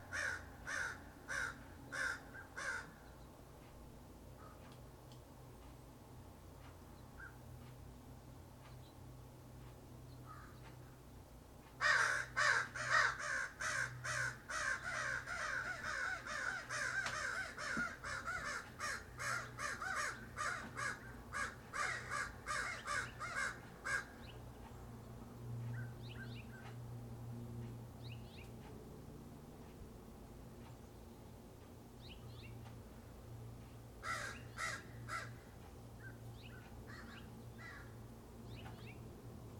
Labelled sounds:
American Crow (Corvus brachyrhynchos)
- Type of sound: call
- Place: Fort Collins, Larimer County, Colorado, United States
- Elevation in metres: 1600
- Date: 2015-07-24 07:00
- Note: Calls from at least 5 birds are heard in the recording